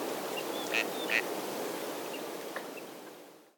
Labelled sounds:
Gadwall (Mareca strepera)
- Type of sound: call
- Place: Fanel BE, Switzerland
- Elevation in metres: 420
- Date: 2021-08-20 09:30